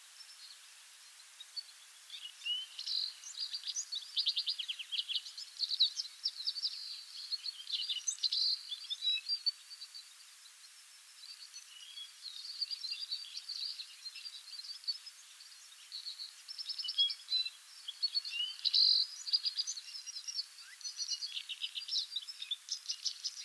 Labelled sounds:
Lawrence's Goldfinch (Spinus lawrencei)